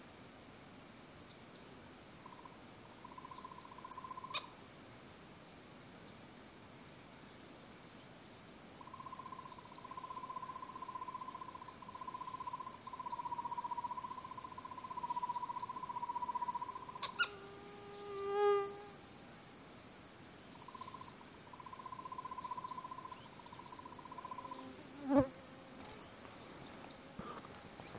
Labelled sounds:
Buff-fronted Owl (Aegolius harrisii)
- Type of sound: song